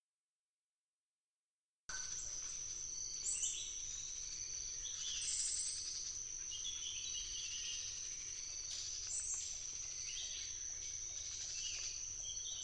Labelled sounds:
Sooty-capped Babbler (Malacopteron affine)
- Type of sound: song
- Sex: male
- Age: adult
- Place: Taman Negara National Park Malaysia (near Kuala Tahan), Pahang, Malaysia
- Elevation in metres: 80
- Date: 2006-06-28 07:00
- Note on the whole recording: Exact location in the national park unavailable. Bird not seen, and as I was not familiar with malaysian birds at the time, the identity of the singer was unknown to me then (babbler or flycatcher ?). Now I know its a babbler but sp identification not 100% sure